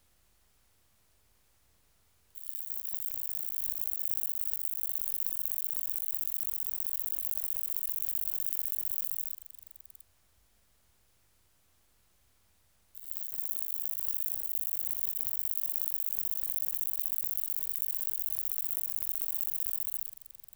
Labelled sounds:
Long-winged Conehead (Conocephalus fuscus)
- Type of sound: calling song